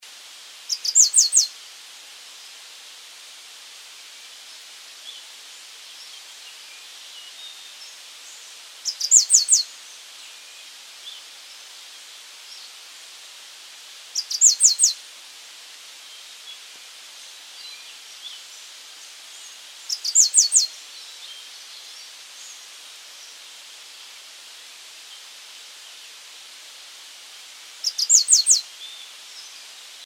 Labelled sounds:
Yellow-striped Brushfinch (Atlapetes citrinellus)
- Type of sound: song
- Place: Rio Sosa Valley, Tucuman, Argentina
- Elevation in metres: 1620
- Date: 2006-12-15 06:33